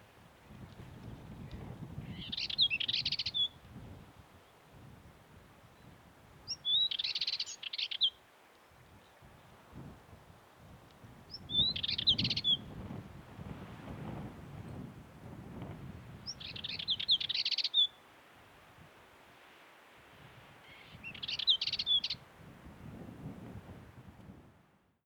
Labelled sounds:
Dartford Warbler (Curruca undata)
- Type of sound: song